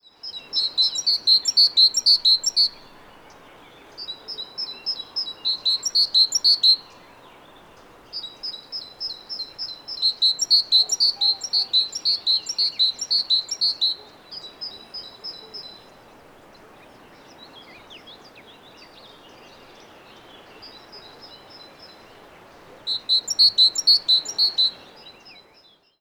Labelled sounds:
Great Tit (Parus major)
- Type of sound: song
- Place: Cagnac-les-Mines, Tarn, Occitanie, France
- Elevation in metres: 300
- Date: 2017-04-01 11:45